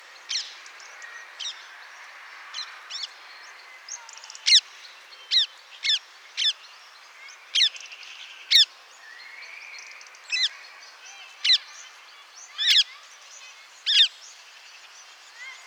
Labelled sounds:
Rose-ringed Parakeet (Psittacula krameri)
- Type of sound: flight call
- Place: Gif-sur-Yvette, Essonne, Île-de-France, France
- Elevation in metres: 70
- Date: 2019-12-29 08:00